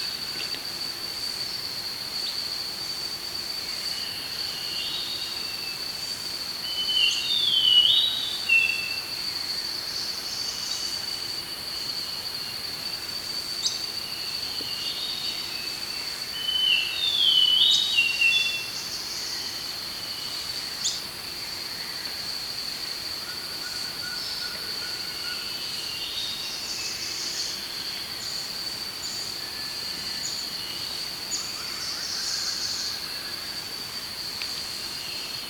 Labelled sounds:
Foothill Schiffornis (Schiffornis aenea)
- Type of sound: song